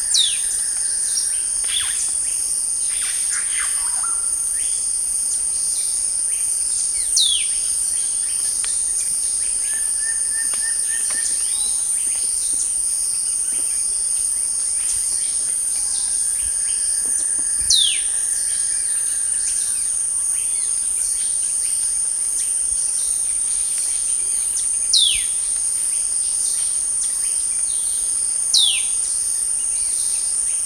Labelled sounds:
White-winged Shrike-Tanager (Lanio versicolor)
- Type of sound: call